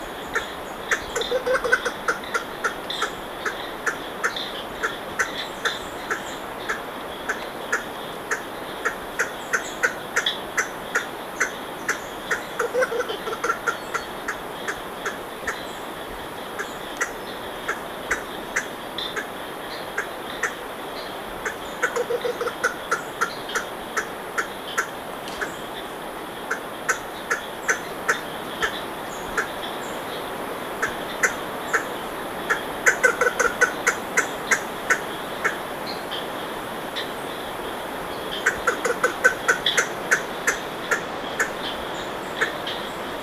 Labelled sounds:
Andean Motmot (Momotus aequatorialis)
- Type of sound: display?